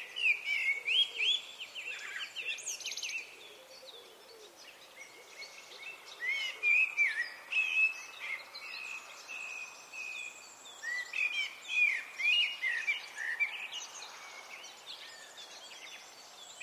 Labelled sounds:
Common Blackbird (Turdus merula)
- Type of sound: song